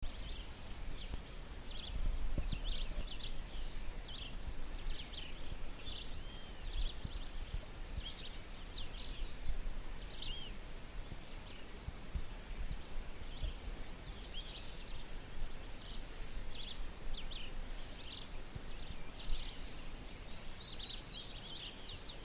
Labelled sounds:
Uniform Finch (Haplospiza unicolor)
- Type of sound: song
- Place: RPPN Prima Luna, Nova Trento, Santa Catarina, Brazil
- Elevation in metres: 380
- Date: 2009-12-22